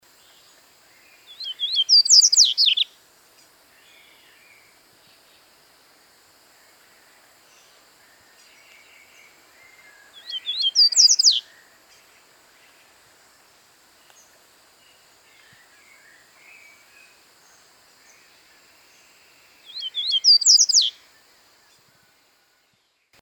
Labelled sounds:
Yellow-bellied Seedeater (Sporophila nigricollis)
- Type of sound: song
- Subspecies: nigricollis
- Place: Jaqueira Private Reserve, State of Pernambuco, Brazil
- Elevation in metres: 700
- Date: 2004-03-23 13:38
- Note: Secondary scrub. Male